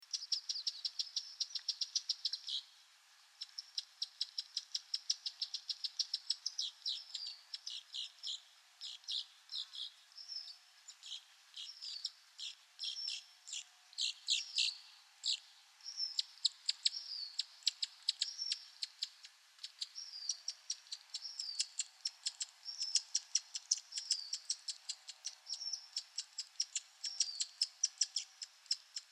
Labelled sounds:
Verdin (Auriparus flaviceps)
- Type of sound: alarm call, call, subsong
- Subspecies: ornatus
- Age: adult
- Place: San Bernardino National Wildlife Refuge, Cochise County, Arizona, United States
- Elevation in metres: 1100
- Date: 2019-09-20 07:32
- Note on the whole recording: 3-4 m up inside the canopy of mesquites, foraging then simply perched, vocalizing; I ended up wondering if it was an immature practicing various vocalizations as it sat, subsong and subcalls, e.g., rather tyrannulet like calls after 2:37; long silent period 1:40 to 2:37 (but one song at 2:50 is quite good); took off at end; burry alarm type call many times in first minute, but no obvious reason to be alarmed; good quality alarm calls and some very unusual material